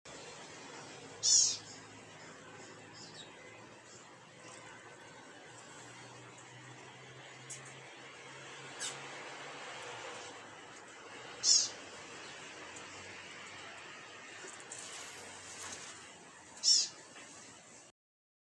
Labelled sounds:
White-browed Gnatcatcher (Polioptila bilineata)
- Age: adult
- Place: Los Esteros (near Manta), Manta, Manabí, Ecuador
- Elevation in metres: 20
- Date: 2021-08-08 11:30